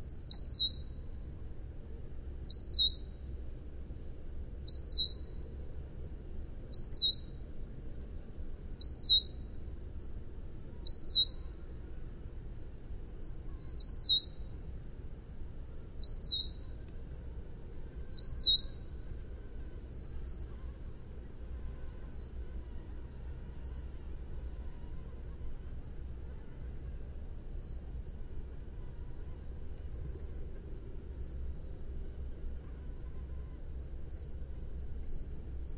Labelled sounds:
Spot-tailed Nightjar (Hydropsalis maculicaudus)
- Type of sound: song